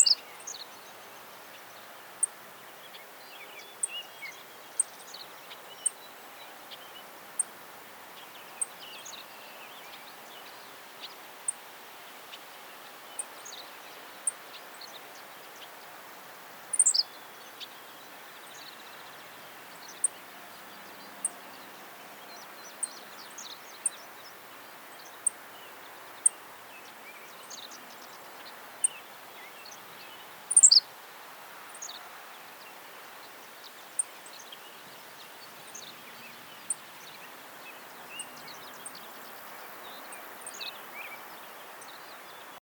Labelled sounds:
Henslow's Sparrow (Centronyx henslowii)